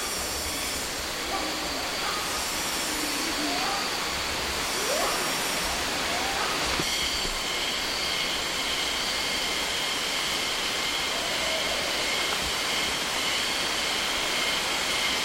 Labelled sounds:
Green Imperial Pigeon (Ducula aenea)
- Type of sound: song